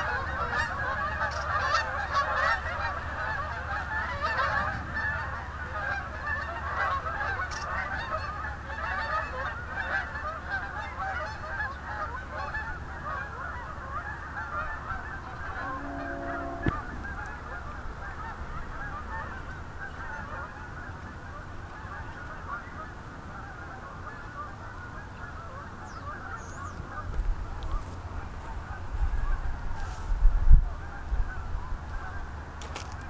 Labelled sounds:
Canada Goose (Branta canadensis)
- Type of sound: flight call